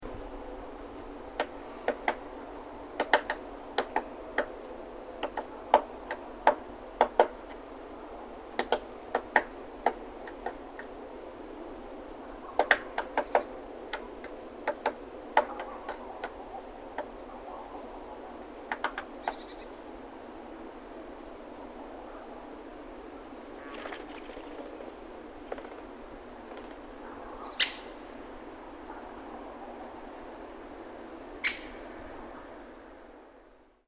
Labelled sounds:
Great Spotted Woodpecker (Dendrocopos major)
- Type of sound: flight call
- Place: Gmina Szreńsk (near Krępa), Mława County, Masovian Voivodeship, Poland
- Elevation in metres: 130
- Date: 2013-12-11 10:30